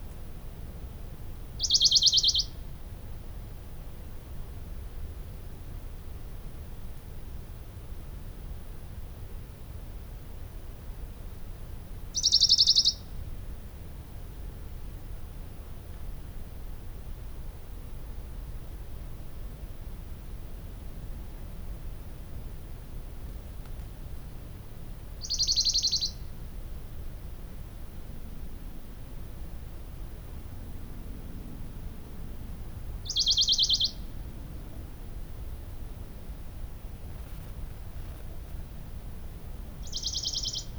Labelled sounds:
Western Bonelli's Warbler (Phylloscopus bonelli)
- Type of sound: song